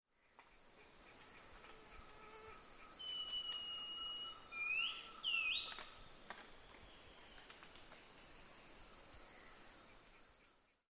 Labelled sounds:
Brown-winged Schiffornis (Schiffornis turdina)
- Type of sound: song
- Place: Borba, Amazonas, Brazil
- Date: 2009-07-19